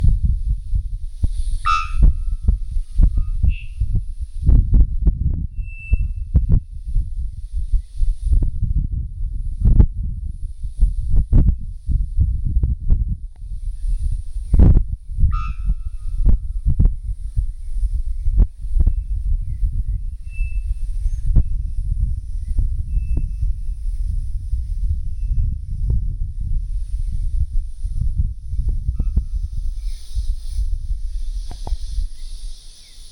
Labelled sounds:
Three-wattled Bellbird (Procnias tricarunculatus)
- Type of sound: masl approx song
- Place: San Ramon area, Costa Rica
- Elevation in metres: 700
- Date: 2022-04-22 08:30